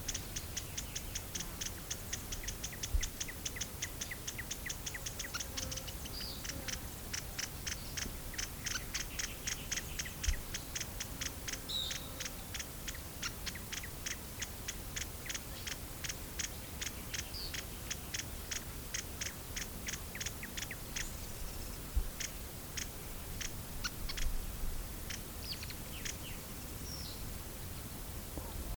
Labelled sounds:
Amazilia Hummingbird (Amazilis amazilia)
- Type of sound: song